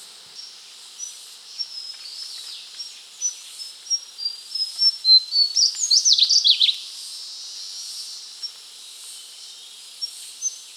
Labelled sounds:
Slaty-bellied Tesia (Tesia olivea)
- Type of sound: song